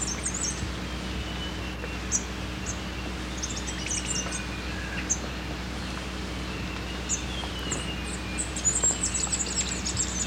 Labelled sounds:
Blue-capped Tanager (Sporathraupis cyanocephala)
- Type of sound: song